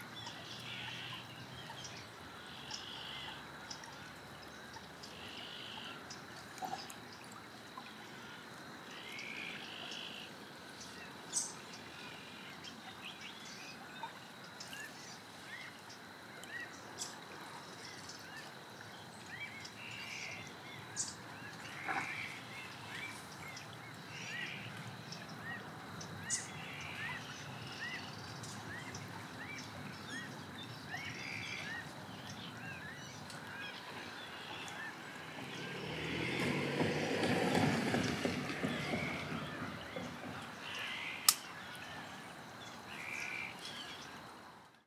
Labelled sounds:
Iberian Magpie (Cyanopica cooki)